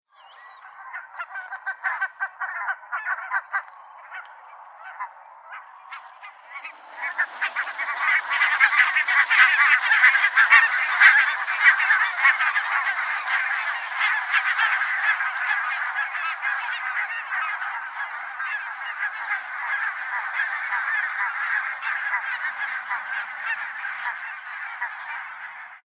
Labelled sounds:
Barnacle Goose (Branta leucopsis)
- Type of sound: call
- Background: (Achtergrond: Kievit)
- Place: Lauwersmeer, Groningen, Netherlands
- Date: 2007-04-01 08:10